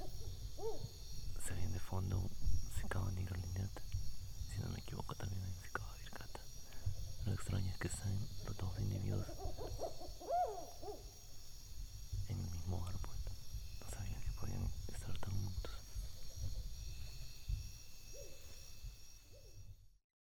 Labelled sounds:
Black-and-white Owl (Strix nigrolineata)
- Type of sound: song